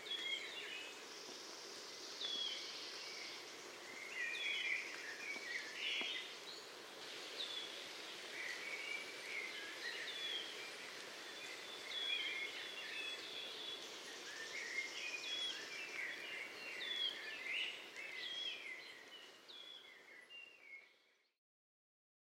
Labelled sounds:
Wood Warbler (Phylloscopus sibilatrix)
- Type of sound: call